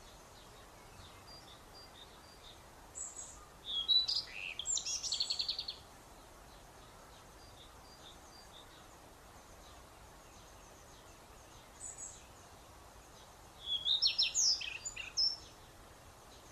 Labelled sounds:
Common Redstart (Phoenicurus phoenicurus)
- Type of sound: song